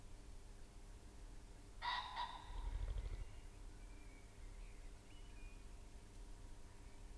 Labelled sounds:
Common Pheasant (Phasianus colchicus)
- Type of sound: call
- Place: Great Britain (near Helperthorpe), North Yorkshire, England, United Kingdom
- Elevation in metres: 80
- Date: 2019-03-25 04:52
- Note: Pheasant call ... not filtered ... lavalier mic clipped to bush ... background noise